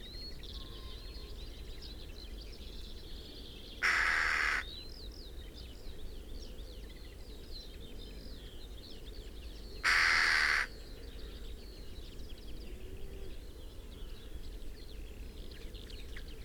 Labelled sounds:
Western Jackdaw (Coloeus monedula)
- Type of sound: call